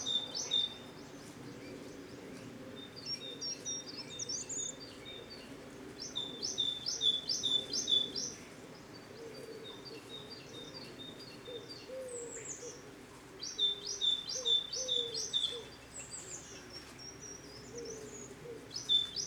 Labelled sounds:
Great Tit (Parus major)
- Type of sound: song